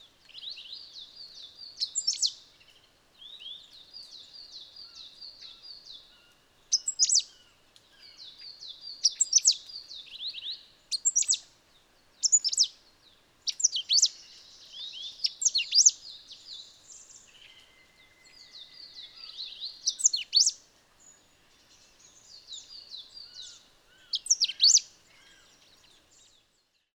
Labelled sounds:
Tytler's Leaf Warbler (Phylloscopus tytleri)
- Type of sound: song